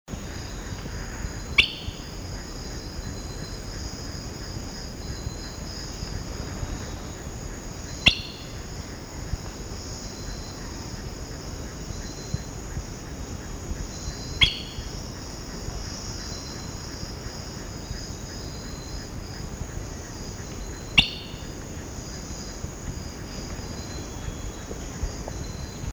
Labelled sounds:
Many-banded Aracari (Pteroglossus pluricinctus)
- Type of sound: call
- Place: Sucumbíos: Garzacocha, Ecuador
- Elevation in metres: 190
- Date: 2007-10-06